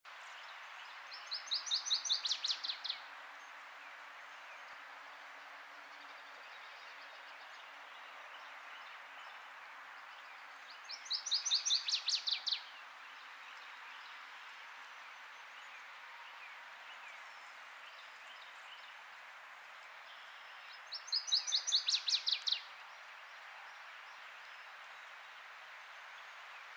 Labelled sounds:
Northern Waterthrush (Parkesia noveboracensis)
- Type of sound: call, song
- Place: Pittsburgh, Allegheny County, Pennsylvania, United States
- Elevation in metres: 240
- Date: 2020-05-01 09:00